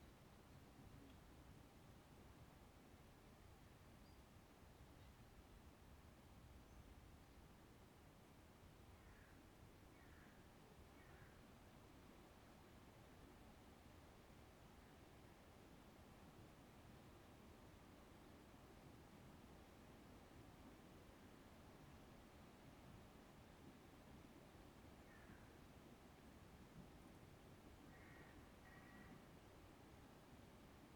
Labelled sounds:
Common Chiffchaff (Phylloscopus collybita)